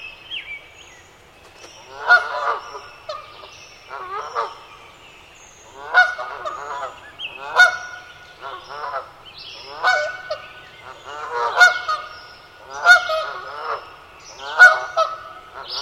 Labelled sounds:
Canada Goose (Branta canadensis)
- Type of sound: call